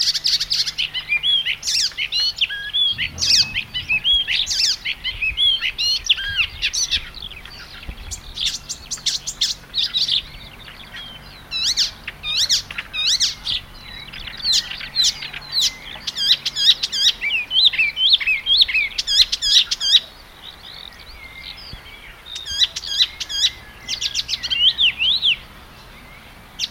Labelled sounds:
Icterine Warbler (Hippolais icterina)
- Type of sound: song